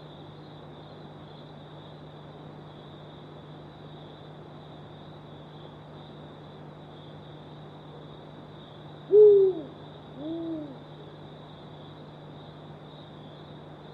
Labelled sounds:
Spotted Eagle-Owl (Bubo africanus)
- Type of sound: call